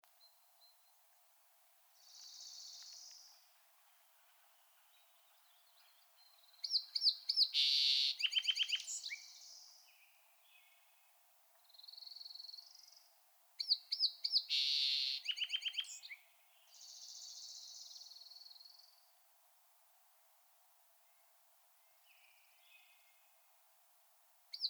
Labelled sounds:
Song Sparrow (Melospiza melodia)
- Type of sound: song
- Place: Burgoyne Bay Park, Saltspring Island, BC, Canada
- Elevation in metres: 60
- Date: 2015-04-08 10:30
- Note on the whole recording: No modifications. Brushy edge habitat